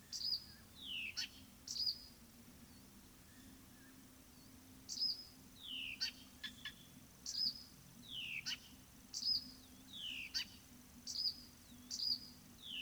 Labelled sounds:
Blyth's Reed Warbler (Acrocephalus dumetorum)
- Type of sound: song